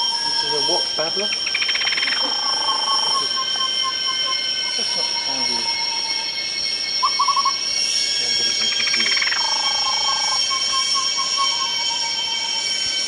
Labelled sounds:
Grey-hooded Babbler (Cyanoderma bicolor)